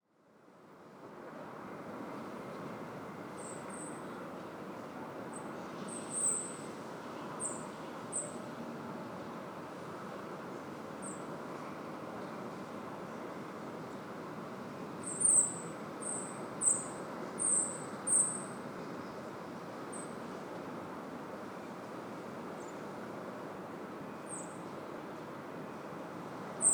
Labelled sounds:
Pale Thrush (Turdus pallidus)
- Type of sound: call
- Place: Tianlin Community, Shanghai, China
- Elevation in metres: 10
- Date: 2022-11-19 17:01